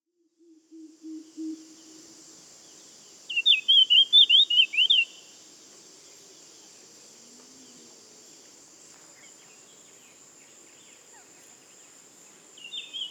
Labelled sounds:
Cream-throated White-eye (Zosterops atriceps)
- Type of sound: song
- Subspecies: fuscifrons
- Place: Weda, Central Halmahera, North Maluku, Indonesia
- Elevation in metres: 80
- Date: 2019-09-01 07:30